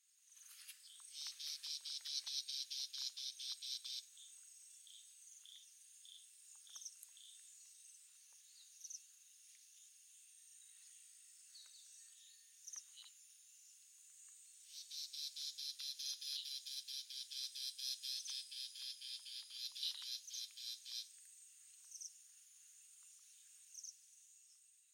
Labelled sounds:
Northern Fiscal (Lanius humeralis)
- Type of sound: call
- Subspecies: smithii
- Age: juvenile
- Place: Wulki Farm, Careysburg, Montserrado, Liberia
- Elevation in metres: 30
- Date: 2015-08-23 16:30
- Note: Two juveniles calling while perched on a building